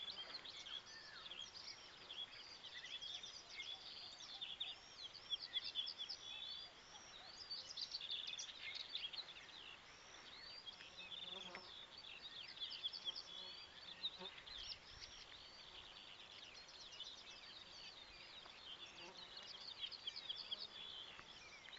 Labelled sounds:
Ortolan Bunting (Emberiza hortulana)
- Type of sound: song